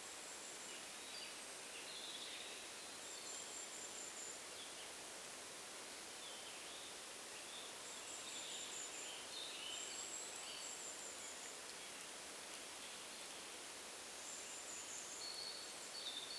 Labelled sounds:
Northern Goshawk (Accipiter gentilis)
- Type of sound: song